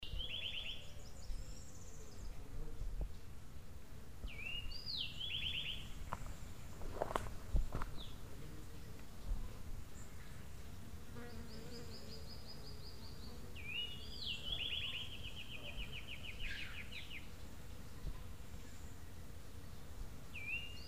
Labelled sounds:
Rufous-breasted Wren (Pheugopedius rutilus)
- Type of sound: song
- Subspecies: rutilus
- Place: Finca Ramírez, vereda Ayacucho, San Cayetano, Norte de Santander, Colombia
- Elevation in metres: 550
- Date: 2009-12-19 07:30
- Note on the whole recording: BSA 744